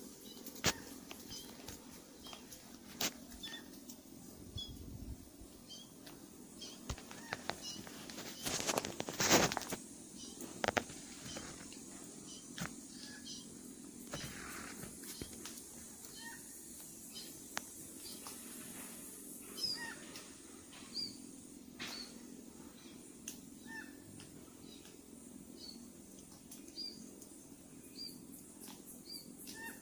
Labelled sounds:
Glossy Black Cockatoo (Calyptorhynchus lathami)
- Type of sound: begging call